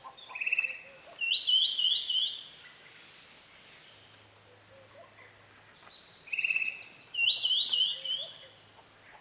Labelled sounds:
Spotted Palm Thrush (Cichladusa guttata)
- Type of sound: song
- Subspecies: intercalans
- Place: Lake Baringo, Kenya
- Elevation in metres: 970
- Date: 2023-04-09 17:00